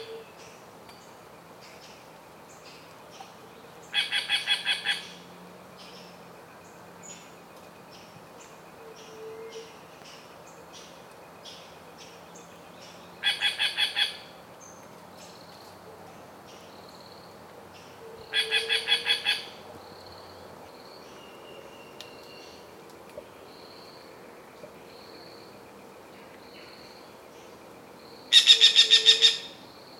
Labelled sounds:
Green Jay (Cyanocorax luxuosus)